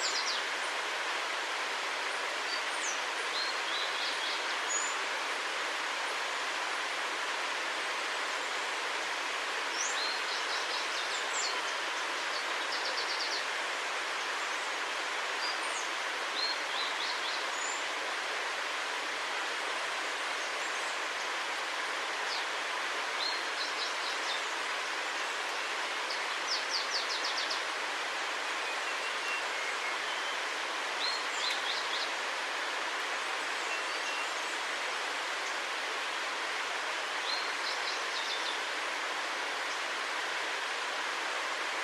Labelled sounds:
Grey-browed Brushfinch (Arremon assimilis)
- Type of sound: song